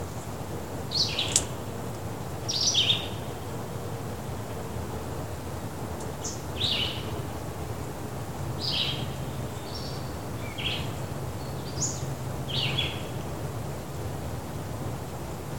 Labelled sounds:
Red-eyed Vireo (Vireo olivaceus)
- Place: Milton, Regional Municipality of Halton, Ontario, Canada
- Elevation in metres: 260
- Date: 2022-05-13 13:44
- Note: Plz help ID. Is this Red Eyed Vireo? Seems like the frequency between the calls is not there yet?